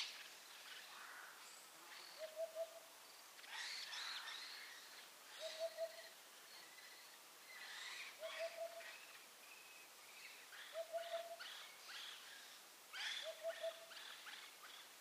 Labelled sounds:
Eurasian Hoopoe (Upupa epops)